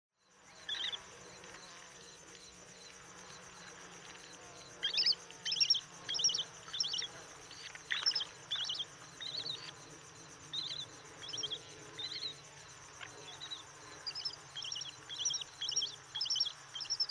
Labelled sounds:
Least Tern (Sternula antillarum)
- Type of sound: call
- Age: juvenile
- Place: Biolab Road, Canaveral National Seashore, Brevard County, Florida, United States
- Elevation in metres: 0
- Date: 2013-07-12 10:21
- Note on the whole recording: presumed mostly juvenile calls with perhaps some adult calls, juveniles and adults present in flock of several dozen, partly obscured by vegitation so I could not spot calling individuals